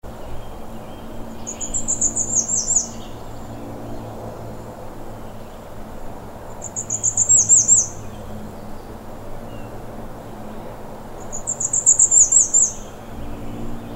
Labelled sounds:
Cape May Warbler (Setophaga tigrina)
- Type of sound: song
- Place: Fort Dickerson Park, Knoxville, Tennessee, United States
- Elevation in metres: 150
- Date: 2009-05-12